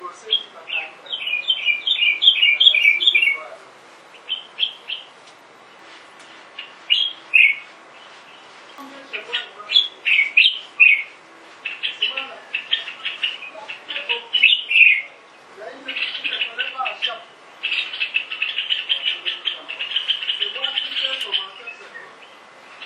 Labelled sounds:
Common Bulbul (Pycnonotus barbatus)
- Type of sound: alarm call, call
- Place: N'Djamena, Chari, N'Djamena, Chad
- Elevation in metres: 300
- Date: 2021-01-28 10:30